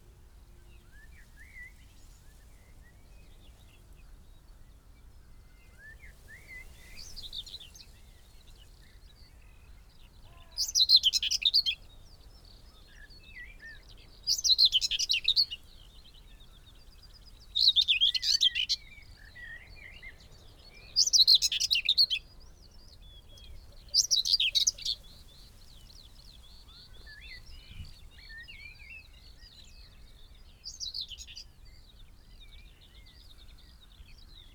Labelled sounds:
Common Whitethroat (Curruca communis)
- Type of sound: song